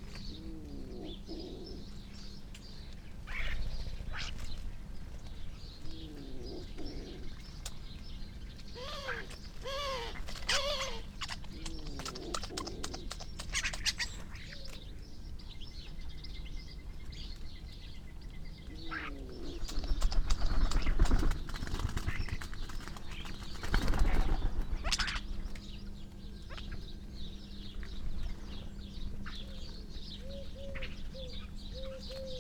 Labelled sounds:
Common Starling (Sturnus vulgaris)